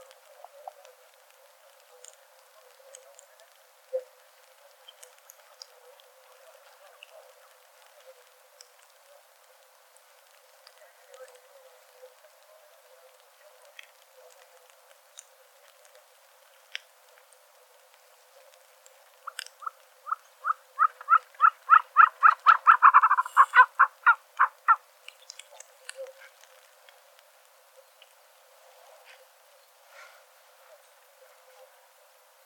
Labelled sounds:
Tibetan Snowcock (Tetraogallus tibetanus)